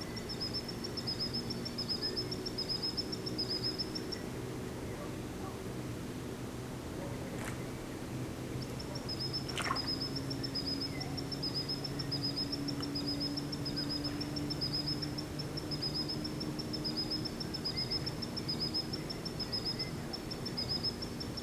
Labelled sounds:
Common Sandpiper (Actitis hypoleucos)
- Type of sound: call